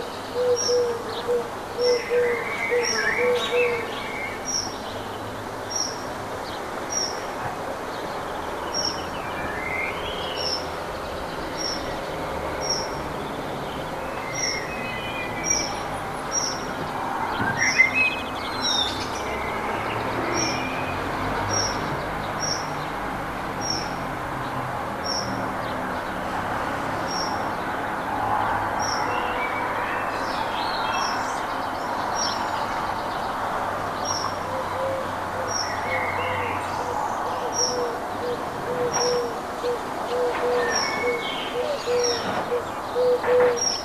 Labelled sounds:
Dunnock (Prunella modularis)
- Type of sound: call